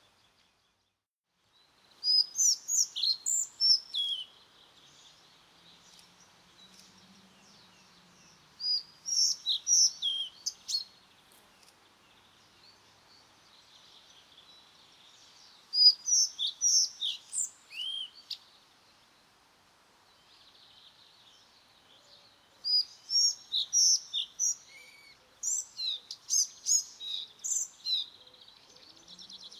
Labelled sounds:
Collared Flycatcher (Ficedula albicollis)